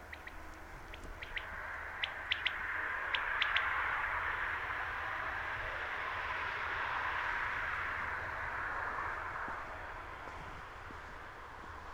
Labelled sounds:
Common Quail (Coturnix coturnix)
- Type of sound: song